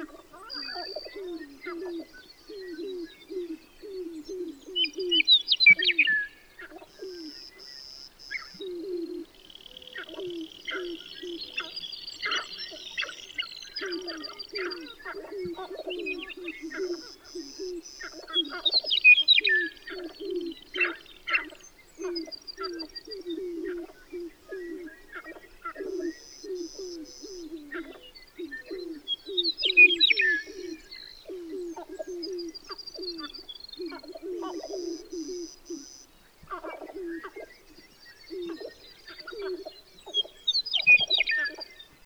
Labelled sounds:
Sharp-tailed Grouse (Tympanuchus phasianellus)
- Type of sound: lek display